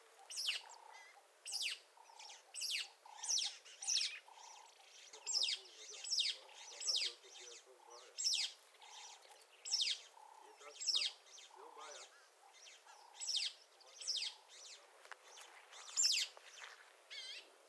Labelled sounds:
Rufous-tailed Weaver (Histurgops ruficauda)
- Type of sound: call
- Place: Babati, Manyara Region, Tanzania
- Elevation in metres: 1100
- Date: 2018-06-14 11:30